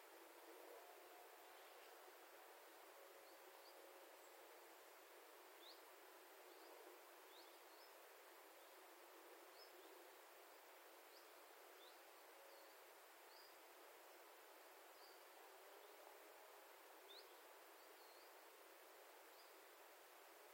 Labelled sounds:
Common Chiffchaff (Phylloscopus collybita)
- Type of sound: call